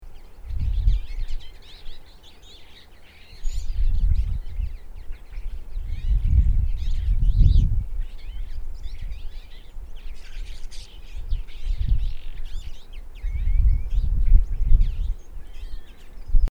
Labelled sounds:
Twite (Linaria flavirostris)
- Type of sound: call
- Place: Vidlin, Shetland Islands, Scotland, United Kingdom
- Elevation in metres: 30
- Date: 2020-09-25 10:00
- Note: Chatter from small flock in garden